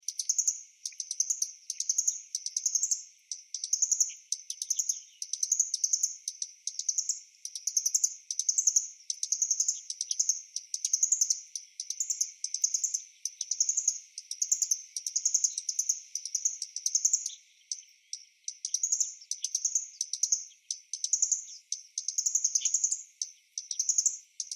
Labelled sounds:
Fire-breasted Flowerpecker (Dicaeum ignipectus)
- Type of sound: song
- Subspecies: ignipectus
- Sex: male
- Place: Guangzhou Shi, Guangdong Sheng, China
- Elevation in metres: 20
- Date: 2015-02-10 16:00
- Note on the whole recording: This male one came to the top of a big tree just outside my office every day and sing for half an hour in this Feb